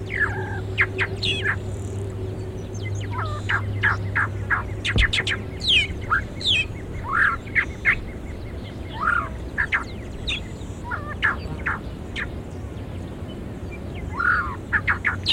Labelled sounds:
Long-tailed Mockingbird (Mimus longicaudatus)
- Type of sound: song